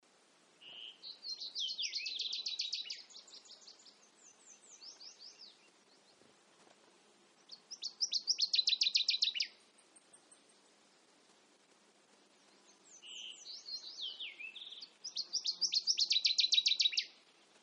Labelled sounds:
Northern Waterthrush (Parkesia noveboracensis)
- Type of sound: song
- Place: Muddy River, Denali National Preserve, Alaska, United States
- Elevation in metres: 189
- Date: 2015-05-18 11:43